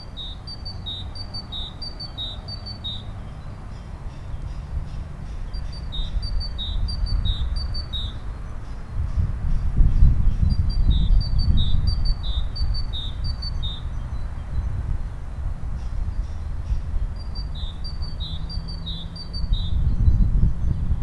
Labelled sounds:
Great Tit (Parus major)
- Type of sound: song